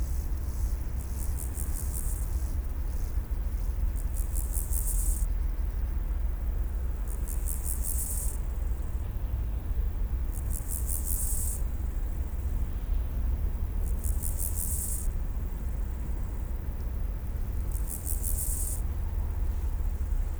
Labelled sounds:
Chorthippus dorsatus
- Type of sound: calling song
- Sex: male
- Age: adult
- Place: Cheboksary, Gorod Cheboksary, Chuvashia Republic, Russian Federation
- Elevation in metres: 120
- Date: 2023-08-22 09:30